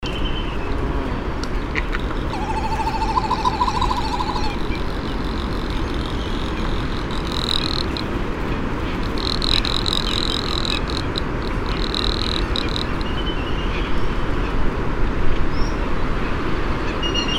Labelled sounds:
Great Frigatebird (Fregata minor)
- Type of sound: call, flight call
- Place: Sand Island Midway Atoll, United States
- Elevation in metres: 10
- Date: 2012-03-16 14:48